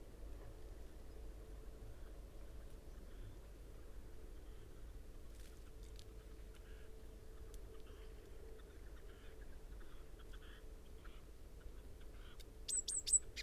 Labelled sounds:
Eurasian Blue Tit (Cyanistes caeruleus)
- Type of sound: call